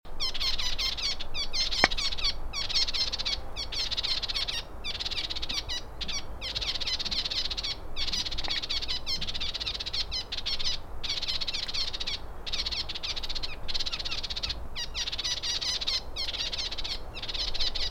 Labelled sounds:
Yunnan Nuthatch (Sitta yunnanensis)
- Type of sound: call
- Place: Hills west of Shuhe, near Lijiang, Yunnan, China
- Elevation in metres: 2700
- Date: 2012-06-08 16:05
- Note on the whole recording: Two birds, presumably a pair, calling as they came in to playback. The entire area is dominated by (poorly-managed) coniferous plantation. Same birds as on XC111268